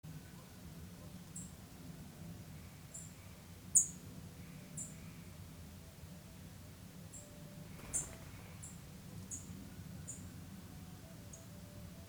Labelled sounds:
Song Thrush (Turdus philomelos)
- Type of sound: flight call
- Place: Bursak, Ibresinsky District, Chuvashia, Russian Federation
- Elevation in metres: 140
- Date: 2019-09-10 06:00